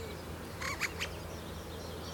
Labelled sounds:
Ring Ouzel (Turdus torquatus)
- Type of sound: alarm call, call
- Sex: male
- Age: adult
- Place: Batteriskoven, Skagen, Frederikshavn Municipality, North Denmark Region, Denmark
- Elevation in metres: 0
- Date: 2022-04-29 07:15